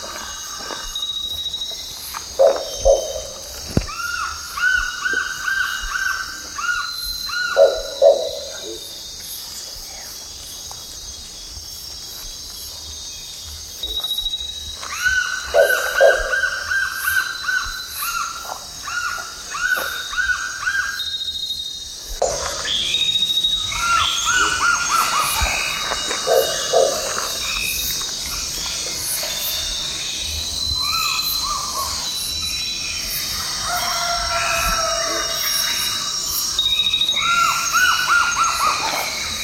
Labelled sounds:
Moluccan Owlet-nightjar (Aegotheles crinifrons)
- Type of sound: call